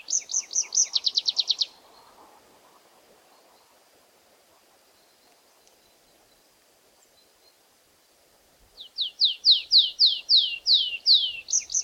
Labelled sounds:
Semicollared Flycatcher (Ficedula semitorquata)
- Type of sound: song